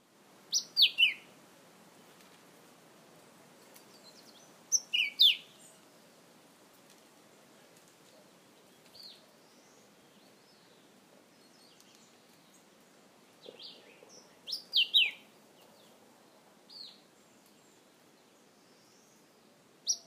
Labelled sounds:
Yucatan Vireo (Vireo magister)
- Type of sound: song
- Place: Cayman Islands, Grand Cayman, Queen Elizabeth II Botanical Gardens, United Kingdom
- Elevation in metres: 10
- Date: 2017-04-26 11:00
- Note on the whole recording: Singing yucatan vireo simultaneously singing with another in the distance